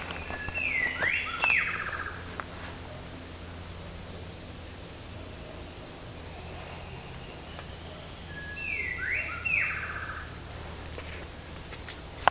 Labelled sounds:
Black-throated Wren (Pheugopedius atrogularis)
- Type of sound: song
- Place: Rancho Naturalista, Costa Rica
- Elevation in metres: 1000
- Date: 2018-03-08 09:30